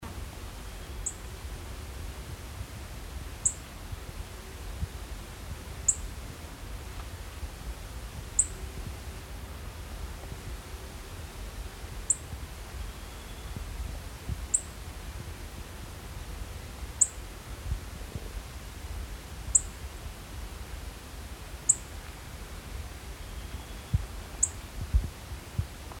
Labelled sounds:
Santa Marta Mountain Tanager (Anisognathus melanogenys)
- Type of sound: call
- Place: Magdalena: San Lorenzo ridge, Sierra Nevada de Santa Marta, Colombia
- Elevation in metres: 2220
- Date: 2007-02-11 10:30
- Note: Humid forest. Krabbe (2008) cut 1. Tape reference: B 196-201